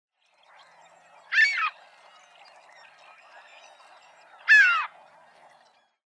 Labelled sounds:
Ring-billed Gull (Larus delawarensis)
- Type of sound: flight call
- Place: Ramer Lake, Calipatria, Imperial County, California, United States
- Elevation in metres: -50
- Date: 2013-03-13 14:49